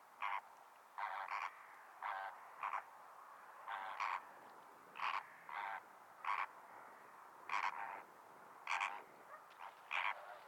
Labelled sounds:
Greater Flamingo (Phoenicopterus roseus)
- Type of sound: flight call
- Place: Cabras, Province of Oristano, Sardinia, Italy
- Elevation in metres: 0
- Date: 2021-10-05 11:00